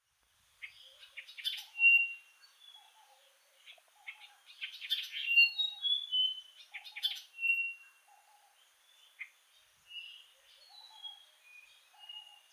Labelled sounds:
Brown-throated Wattle-eye (Platysteira cyanea)
- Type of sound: song
- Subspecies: cyanea
- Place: Wassadou, Tambacounda, Senegal
- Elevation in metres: 10
- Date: 2018-06-16 13:00